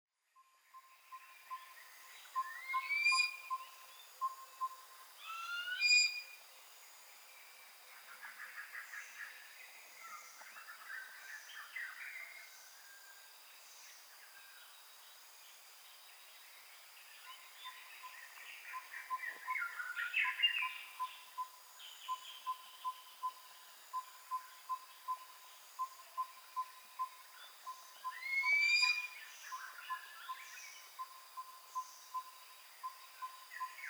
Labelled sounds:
African Harrier-Hawk (Polyboroides typus)
- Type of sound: call
- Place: The Neck, Bwindi NP, Kinkiizi, Kanungu, Western Region, Uganda
- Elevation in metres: 1500
- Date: 2015-02-28 15:55
- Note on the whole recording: Same individual featured in XC270161. Habitat: primary evergreen forest